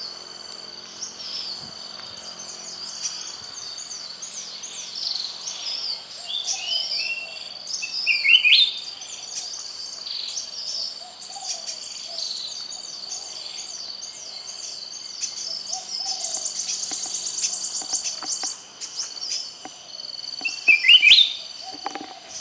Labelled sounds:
Black-crested Bulbul (Rubigula flaviventris)
- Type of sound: song